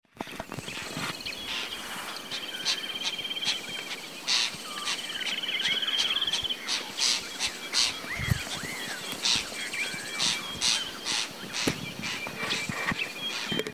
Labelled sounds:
Lilac-breasted Roller (Coracias caudatus)
- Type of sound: display flight
- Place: Akagera fringes near Nyankora, Rwanda
- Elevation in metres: 1350
- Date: 2010-11-07 12:00
- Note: Bird calling during display flight over territory